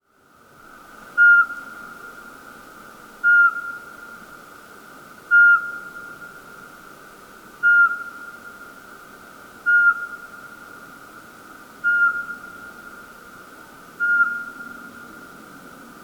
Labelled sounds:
Eurasian Pygmy Owl (Glaucidium passerinum)
- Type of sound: song
- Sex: male
- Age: adult
- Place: Hampen, Ikast-Brande Municipality, Central Denmark Region, Denmark
- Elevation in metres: 80
- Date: 2023-03-28 19:29
- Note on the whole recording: Bird singing from the top of a spruce. Wind noise reduced through EQ